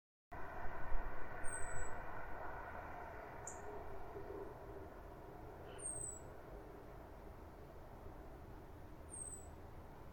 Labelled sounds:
Common Blackbird (Turdus merula)
- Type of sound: call
- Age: adult
- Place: Region Hannover (near Uetze), Niedersachsen, Germany
- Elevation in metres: 60
- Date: 2020-10-30 16:00